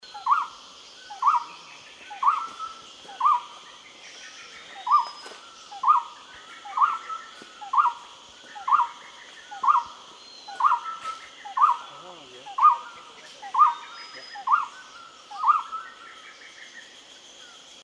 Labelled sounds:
Golden-throated Barbet (Psilopogon franklinii)
- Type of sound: song
- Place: Baihualing, Gaoligong Shan, Yunnan, China
- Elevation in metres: 1950
- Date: 2008-05-23 14:17